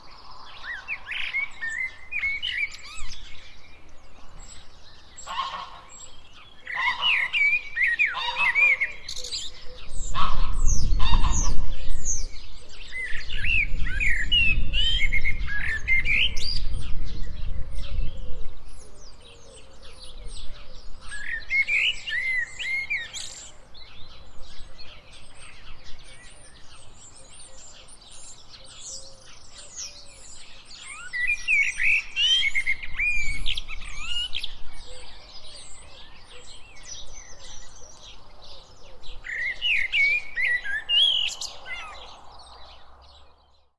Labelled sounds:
Common Blackbird (Turdus merula)
- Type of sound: song